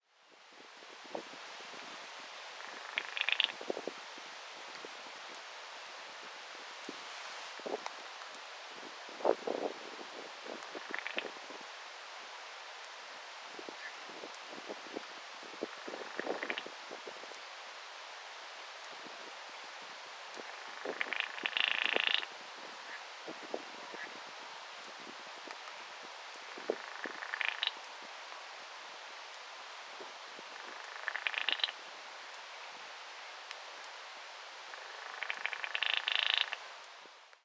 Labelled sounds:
Baillon's Crake (Zapornia pusilla)
- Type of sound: song
- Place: Vaserne, Rudersdal Municipality, Capital Region of Denmark, Denmark
- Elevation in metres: 30
- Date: 2019-06-08 22:50